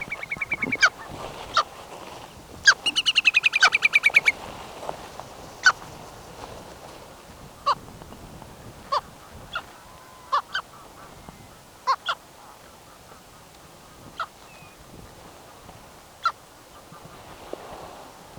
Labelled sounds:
Parasitic Jaeger (Stercorarius parasiticus)
- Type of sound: call, flight call
- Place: Eastern Region, Iceland
- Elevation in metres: 10
- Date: 2018-08-02 20:00